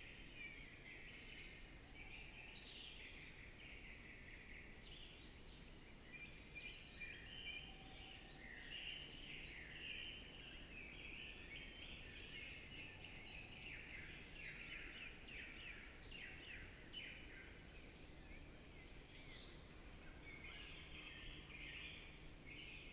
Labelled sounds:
Common Blackbird (Turdus merula)
- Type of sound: evening alarm